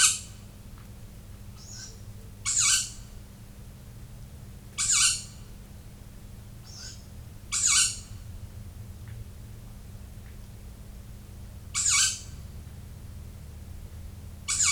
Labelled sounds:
Tawny Owl (Strix aluco)
- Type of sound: begging call